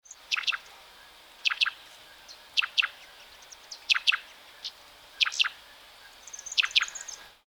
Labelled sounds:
Croaking Cisticola (Cisticola natalensis)
- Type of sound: call
- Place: Mutinondo Wilderness area, Northern Province, Zambia
- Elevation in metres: 1500
- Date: 2021-10-09